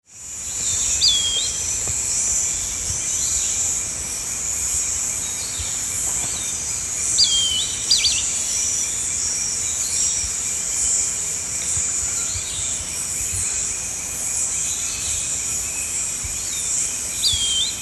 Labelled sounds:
Rusty-margined Flycatcher (Myiozetetes cayanensis)
- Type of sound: call, calls
- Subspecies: hellmayri
- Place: Esmeraldas: Humedal de Yalare, Ecuador
- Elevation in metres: 20
- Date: 2002-02-16 09:47